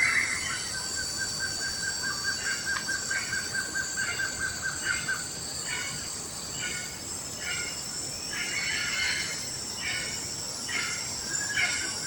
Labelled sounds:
Gartered Trogon (Trogon caligatus)
- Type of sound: song